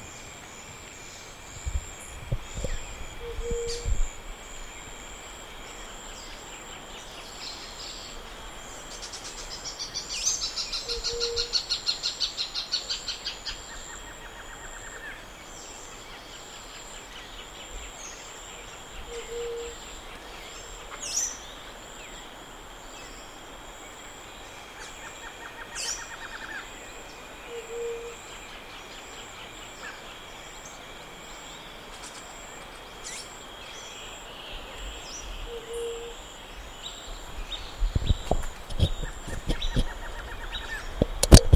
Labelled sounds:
Rufous-fronted Thornbird (Phacellodomus rufifrons)
- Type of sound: alarm-territorial